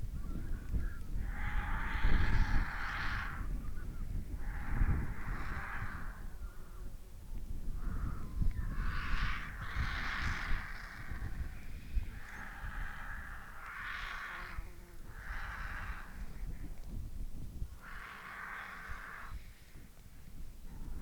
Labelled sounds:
Griffon Vulture (Gyps fulvus)
- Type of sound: call